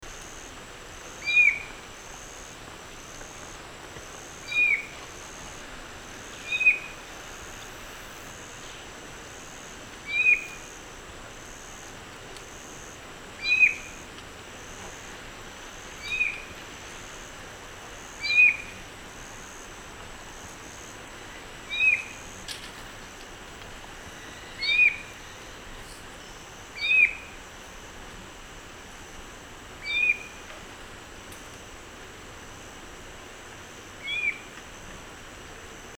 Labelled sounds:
Hauxwell's Thrush (Turdus hauxwelli)
- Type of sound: call
- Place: Puerto Hamburgo, Riberalta, Beni, Bolivia
- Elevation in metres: 130
- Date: 2013-08-28 17:30
- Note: natural vocalization; calls from a bird perched fairly low in dense secondary forest with a high component of heliconias and palms